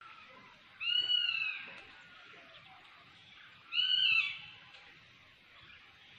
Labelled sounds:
Black Sparrowhawk (Accipiter melanoleucus)
- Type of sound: call, flight call
- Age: adult
- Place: kwakilusu, oloitoktok, Kenya
- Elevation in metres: 1400
- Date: 2020-08-11 18:30
- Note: bird seen with prey near the isolated forest edge